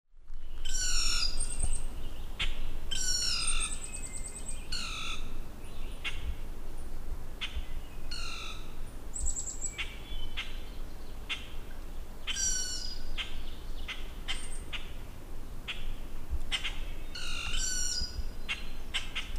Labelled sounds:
Common Grackle (Quiscalus quiscula)
- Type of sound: song
- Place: Nesowadnehunk Tote Road (south of Nesowadnehunk Field), Baxter State P, United States
- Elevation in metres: 440
- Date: 2013-07-17 07:20